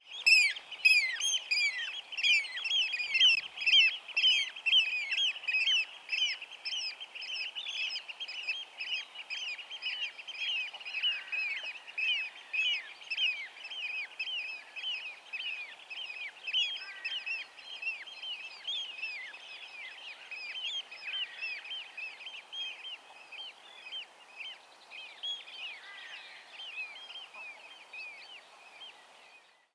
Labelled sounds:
Eurasian Oystercatcher (Haematopus ostralegus)
- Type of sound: duet, flight call
- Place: Esiküla, Hiiu County, Estonia
- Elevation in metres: 0
- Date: 2022-05-15 09:00